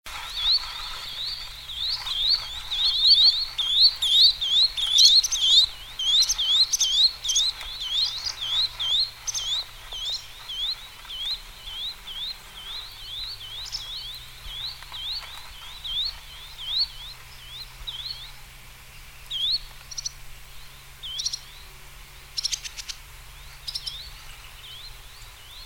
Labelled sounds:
Barn Swallow (Hirundo rustica)
- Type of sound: given in flight Recorded on a Marantz PMD661 recorder using a Sennheiser ME66 microphone. playback-used:no